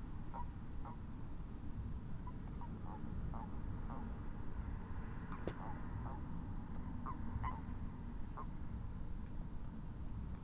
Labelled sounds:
Common Toad (Bufo bufo)
- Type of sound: advertisement call